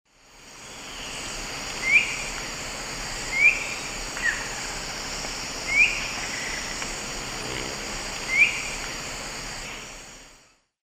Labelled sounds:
Slender-footed Tyrannulet (Zimmerius gracilipes)
- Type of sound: call
- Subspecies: gracilipes
- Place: Sucumbíos: 'Sacha Lodge', n bank Río Napo, Ecuador
- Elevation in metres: 220